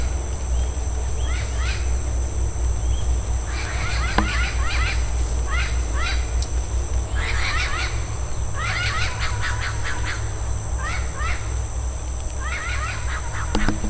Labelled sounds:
Yellow-crowned Amazon (Amazona ochrocephala)
- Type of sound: flight call
- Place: Santuario de fauna y flora los Colorados, San Juán Nepomuceno, Bolívar, Colombia
- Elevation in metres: 260
- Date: 2017-08-05 15:30
- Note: A flock about 6 individuals flying over canopy of dry forest. Different from XC382455. Recording distance was 80 meters or more